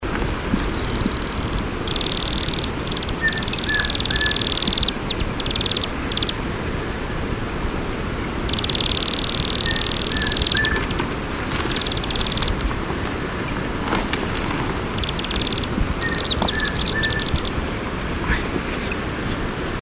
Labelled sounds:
Chestnut-winged Cinclodes (Cinclodes albidiventris)
- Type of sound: song
- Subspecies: paramo
- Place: Carchi: Quebrada de Potrerillos, pass on Maldonado road, Ecuador
- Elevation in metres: 4000
- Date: 1991-11-22 09:35